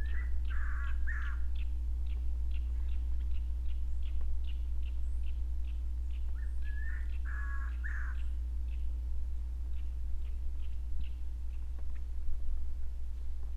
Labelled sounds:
Chestnut-crowned Antpitta (Grallaria ruficapilla)